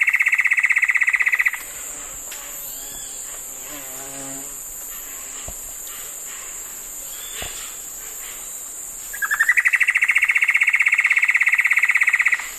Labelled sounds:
Plumbeous Antbird (Myrmelastes hyperythrus)
- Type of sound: song